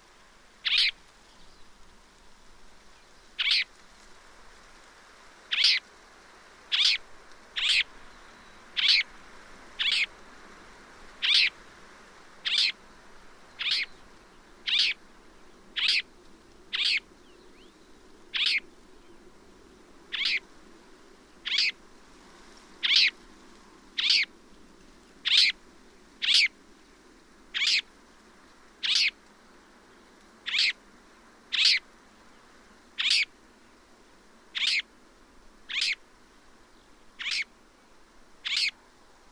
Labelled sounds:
Lesser Grey Shrike (Lanius minor)
- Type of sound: song and call